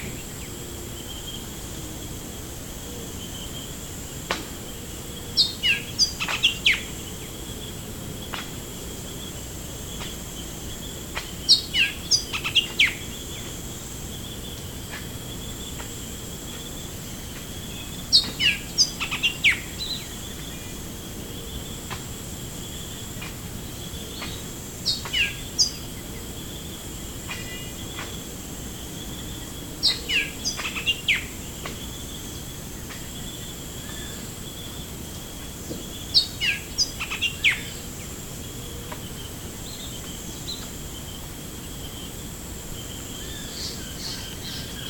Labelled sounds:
Olivaceous Saltator (Saltator olivascens)